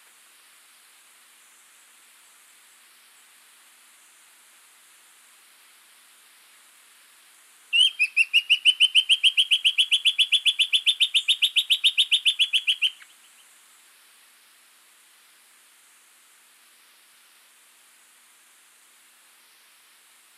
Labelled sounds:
Silvered Antbird (Sclateria naevia)